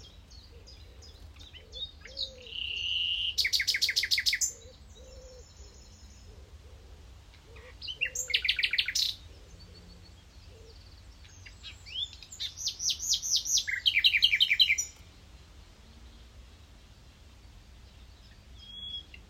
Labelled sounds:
Common Nightingale (Luscinia megarhynchos)
- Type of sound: song